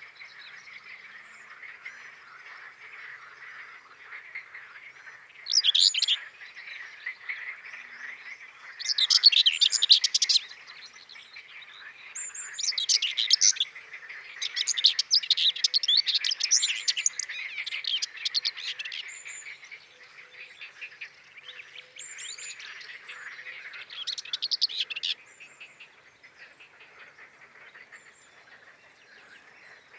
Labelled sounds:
Common Whitethroat (Curruca communis)
- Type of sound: song